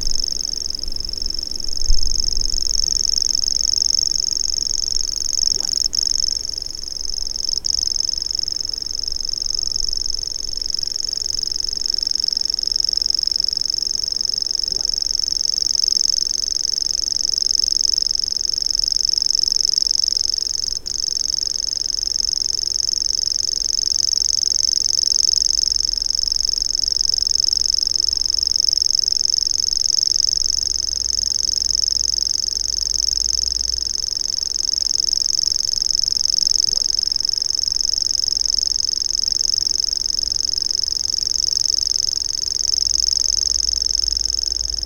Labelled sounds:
Common Grasshopper Warbler (Locustella naevia)
- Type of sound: song